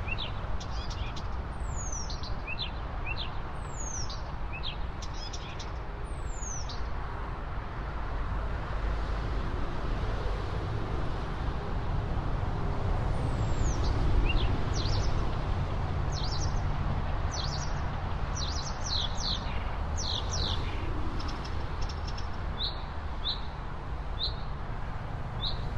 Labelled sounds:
Blyth's Reed Warbler (Acrocephalus dumetorum)
- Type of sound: song